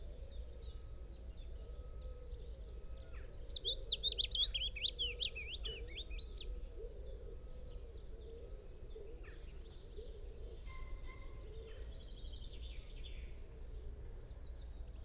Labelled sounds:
Willow Warbler (Phylloscopus trochilus)
- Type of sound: song
- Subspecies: trochilus
- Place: Ryedale District, (near Helperthorpe), North Yorkshire, England, United Kingdom
- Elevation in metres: 80
- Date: 2021-04-13 07:55